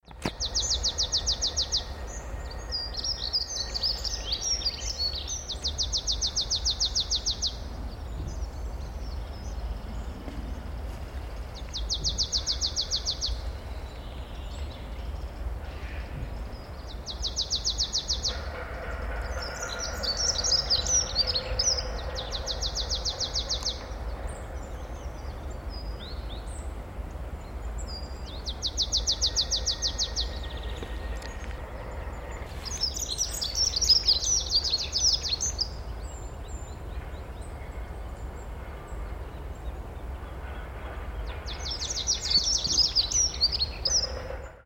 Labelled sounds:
Marsh Tit (Poecile palustris)
- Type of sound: song
- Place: Berlin, Berlin, Germany
- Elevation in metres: 70
- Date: 2010-04-11 00:00